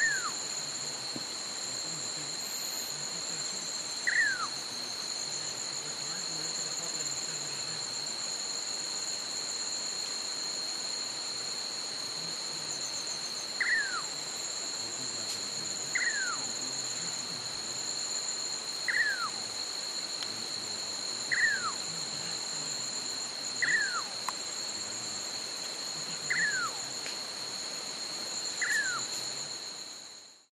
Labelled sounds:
Anthony's Nightjar (Nyctidromus anthonyi)
- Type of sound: song